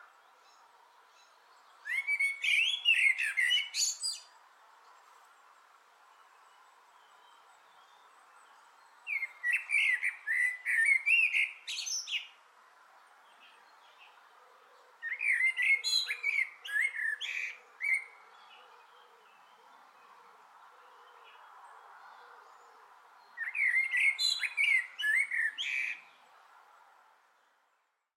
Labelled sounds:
Common Blackbird (Turdus merula)
- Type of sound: song